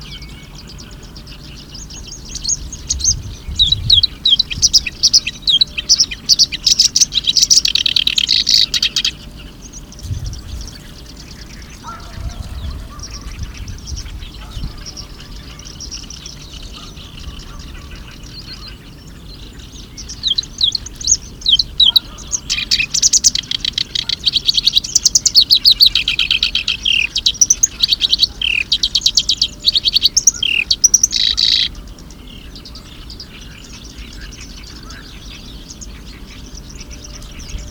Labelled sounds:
Black-browed Reed Warbler (Acrocephalus bistrigiceps)
- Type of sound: song